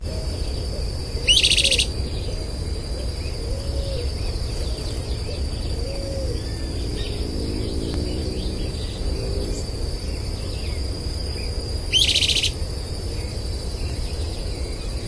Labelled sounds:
Bran-colored Flycatcher (Myiophobus fasciatus)
- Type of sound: song
- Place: Boca del Arroyo San Antonio. Salto, Uruguay
- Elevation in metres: 10
- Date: 2010-12-14 08:30